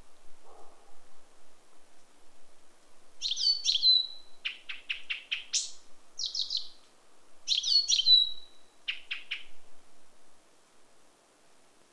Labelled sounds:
Blyth's Reed Warbler (Acrocephalus dumetorum)